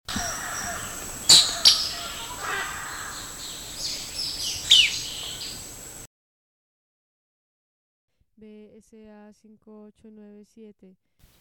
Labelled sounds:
Golden-headed Manakin (Ceratopipra erythrocephala)